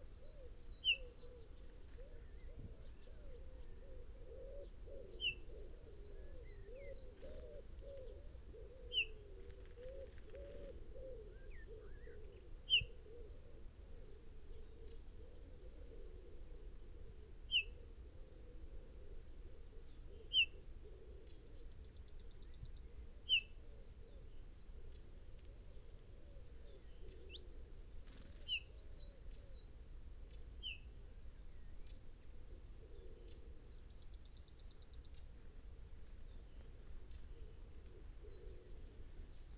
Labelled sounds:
Eurasian Bullfinch (Pyrrhula pyrrhula)
- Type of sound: call